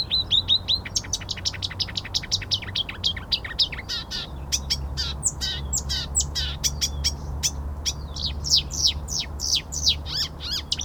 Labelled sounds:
Marsh Warbler (Acrocephalus palustris)
- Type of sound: song